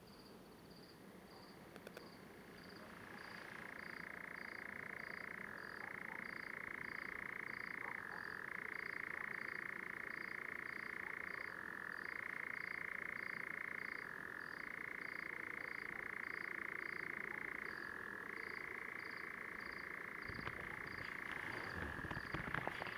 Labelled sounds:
European Nightjar (Caprimulgus europaeus)
- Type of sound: song
- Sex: male
- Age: adult
- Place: Gmina Kórnik (near Poznań), Poznań, Greater Poland Voivodeship, Poland
- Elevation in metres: 90
- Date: 2023-05-25 22:00